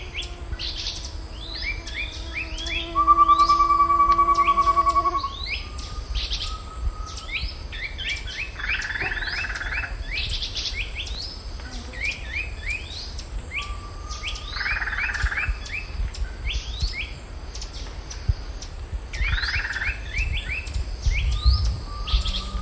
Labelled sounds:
Amazonian Pygmy Owl (Glaucidium hardyi)
- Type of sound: song